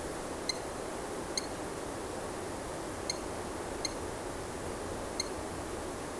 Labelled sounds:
Merlin (Falco columbarius)
- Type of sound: call
- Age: adult
- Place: Trevor Creek, North Slope, Alaska, United States
- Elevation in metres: 900
- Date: 2023-07-31 07:30